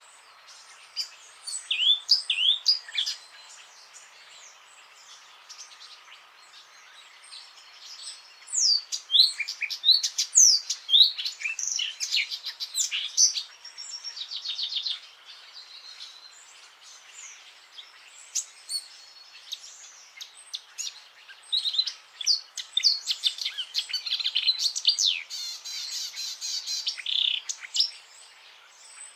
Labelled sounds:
Marsh Warbler (Acrocephalus palustris)
- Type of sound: song
- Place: Reusspitz, Huenenberg ZG, Switzerland
- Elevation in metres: 388
- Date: 2010-06-25 06:30